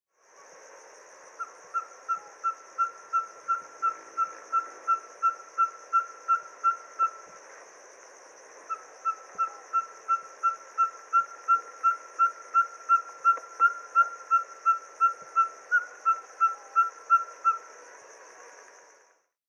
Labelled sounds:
Ferruginous Pygmy Owl (Glaucidium brasilianum)
- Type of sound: song
- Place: 20 km west of Taco Pozo, Salta, Argentina
- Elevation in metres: 20
- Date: 2013-10-23 19:30
- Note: Also: Tropical Screech Owl